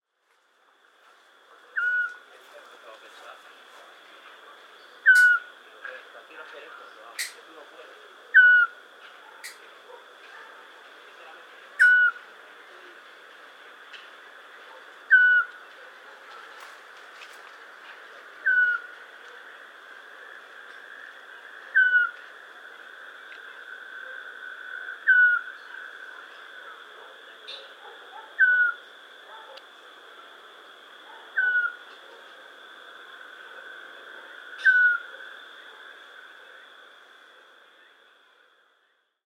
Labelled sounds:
Eurasian Scops Owl (Otus scops)
- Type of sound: song
- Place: Alt Empordà (near Empuriabrava), Girona, Catalonia, Spain
- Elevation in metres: 0
- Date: 2022-04-15 21:30